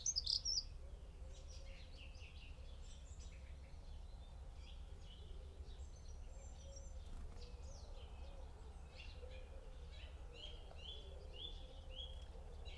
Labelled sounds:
Dunnock (Prunella modularis)
- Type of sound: song